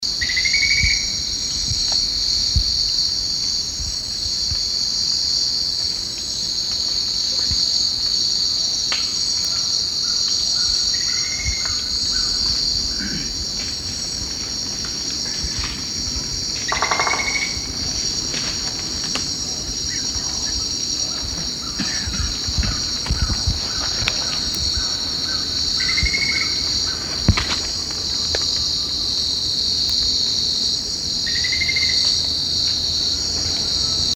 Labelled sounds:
White-eyed Tody-Tyrant (Hemitriccus zosterops)
- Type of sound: song
- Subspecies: zosterops
- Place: Orellana: 'Maxus' road km 37 (27 km SSE Pompeya), Ecuador
- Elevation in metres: 250
- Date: 1994-07-15